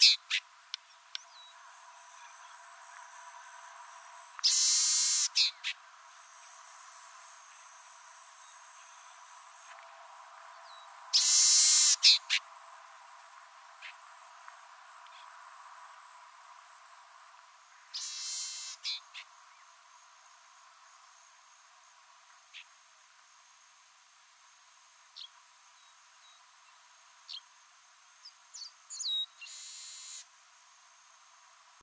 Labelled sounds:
Red-breasted Blackbird (Leistes militaris)
- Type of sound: song